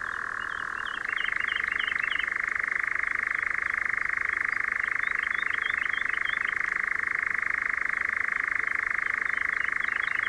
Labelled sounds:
European Nightjar (Caprimulgus europaeus)
- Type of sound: song